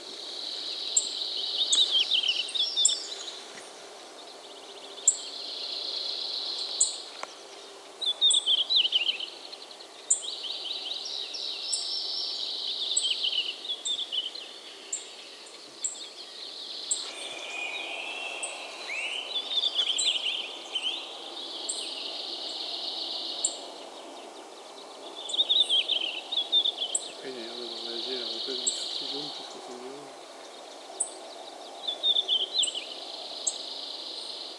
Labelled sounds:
Yellow-browed Bunting (Emberiza chrysophrys)